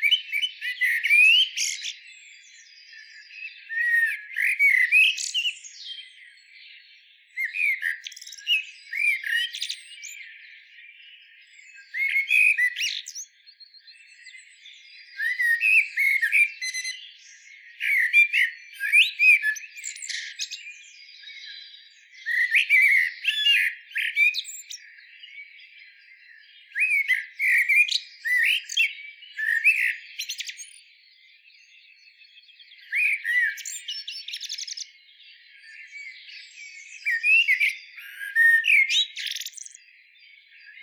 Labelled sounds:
Common Blackbird (Turdus merula)
- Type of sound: song